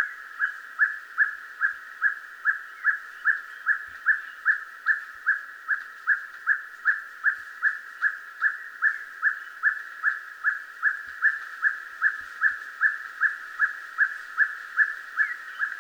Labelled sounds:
Emerald Toucanet (Aulacorhynchus prasinus)
- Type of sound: song